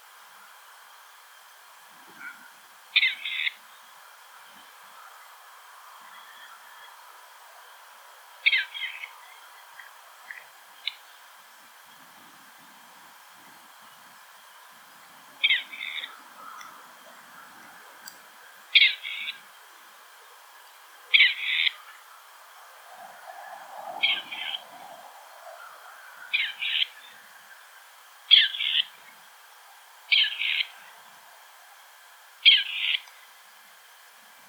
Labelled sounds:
Grey Partridge (Perdix perdix)
- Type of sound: song